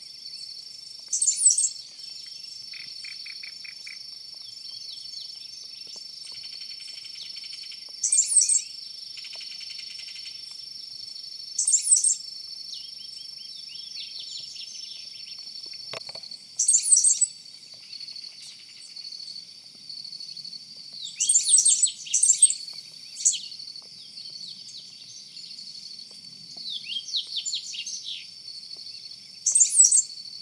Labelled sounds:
Sooty Grassquit (Asemospiza fuliginosa)
- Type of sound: song